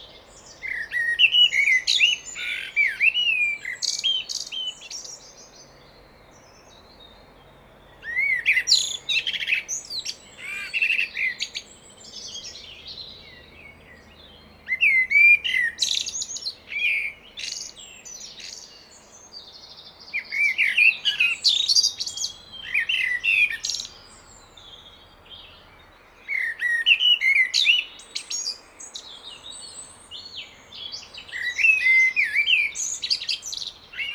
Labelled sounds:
Common Blackbird (Turdus merula)